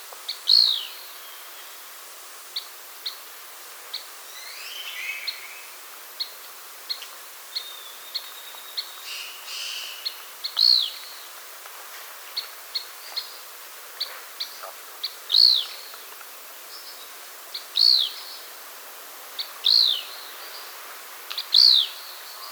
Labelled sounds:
Couch's Kingbird (Tyrannus couchii)